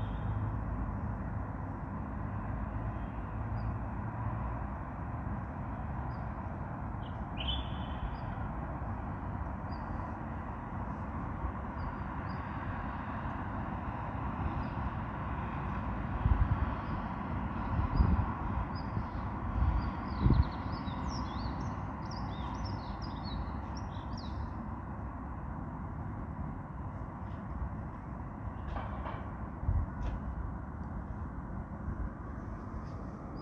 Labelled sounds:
Dunnock (Prunella modularis)
- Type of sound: song